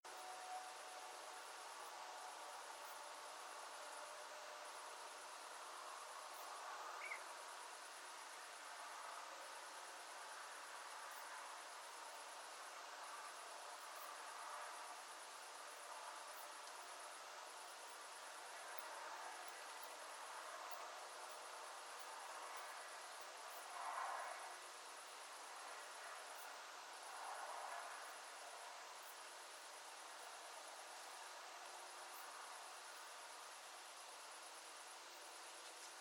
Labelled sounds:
Little Bittern (Ixobrychus minutus)
- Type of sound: nocturnal flight call
- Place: Saint-Avertin, Indre-et-Loire, Centre-Val de Loire, France
- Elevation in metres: 80
- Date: 2021-09-09 01:03